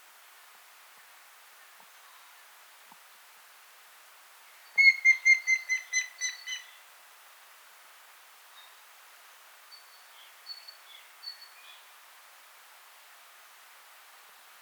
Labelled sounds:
Grey-headed Woodpecker (Picus canus)
- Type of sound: song